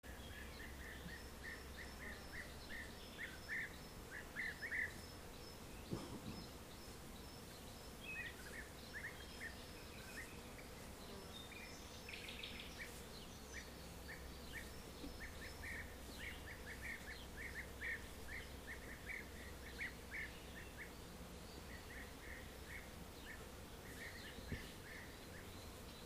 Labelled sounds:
European Bee-eater (Merops apiaster)
- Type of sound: flight call
- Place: corredor verde del guadiamar, sanlúcar la mayor, sevilla, andalucía, Spain
- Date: 2014-06-02